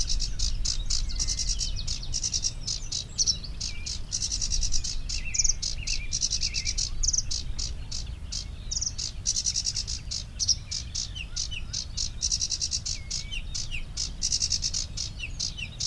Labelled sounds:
Sedge Warbler (Acrocephalus schoenobaenus)
- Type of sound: song